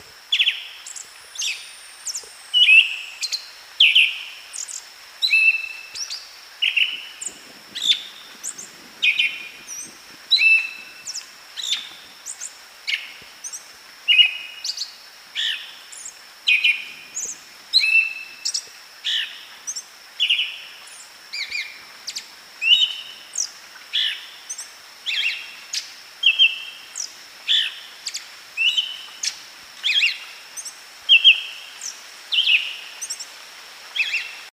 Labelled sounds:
Black-hooded Thrush (Turdus olivater)
- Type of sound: song